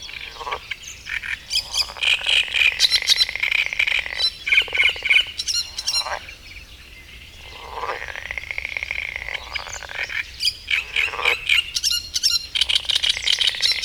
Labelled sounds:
Marsh Frog (Pelophylax ridibundus)
- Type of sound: advertisement call